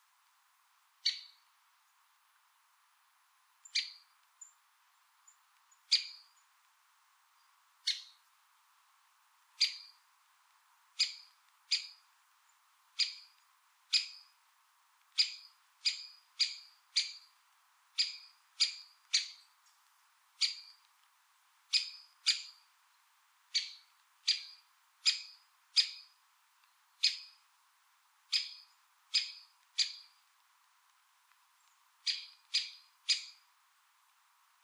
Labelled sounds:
Great Spotted Woodpecker (Dendrocopos major)
- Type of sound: call
- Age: adult
- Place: Dahme-Spreewald (near Königs Wusterhausen), Brandenburg, Germany
- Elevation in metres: 40
- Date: 2020-01-11 14:00